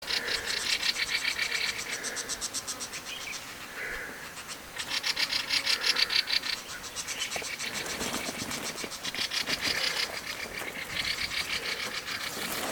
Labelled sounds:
Grey-backed Shrike (Lanius tephronotus)
- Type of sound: call
- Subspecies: tephronotus
- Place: Tatkon, Yamethin, Naypyidaw Union Territory, Myanmar
- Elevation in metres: 440
- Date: 2015-10-26 09:00